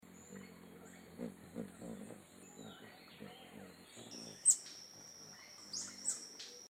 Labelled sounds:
Stripe-throated Hermit (Phaethornis striigularis)
- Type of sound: flight call, wing noise
- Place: Marqués de Comillas, Chiapas, Mexico
- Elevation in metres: 160
- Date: 2016-03-14 07:00